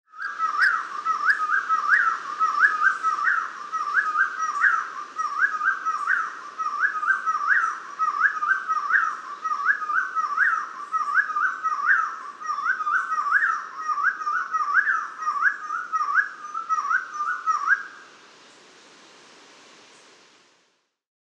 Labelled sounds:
Spotted Wood Quail (Odontophorus guttatus)
- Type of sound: duet
- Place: Finca Lerida, Panama
- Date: 2015-03-04 06:00